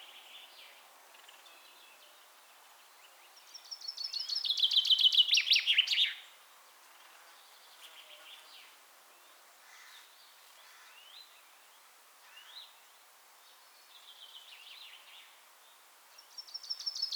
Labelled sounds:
Common Chaffinch (Fringilla coelebs)
- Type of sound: song